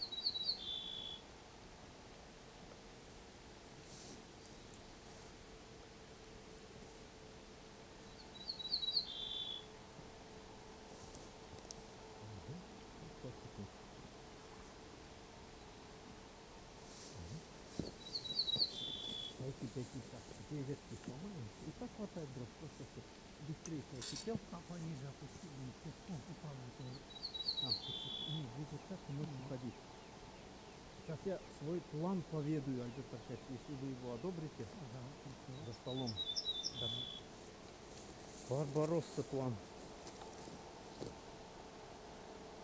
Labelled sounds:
Ortolan Bunting (Emberiza hortulana)
- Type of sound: song